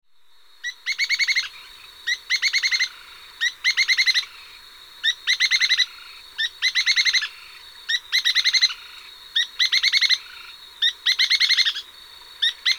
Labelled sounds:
Spix's Spinetail (Synallaxis spixi)
- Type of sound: song
- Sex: female, male
- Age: adult
- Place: Lençóis, State of Bahia, Brazil
- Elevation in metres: 750
- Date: 2020-06-24 08:00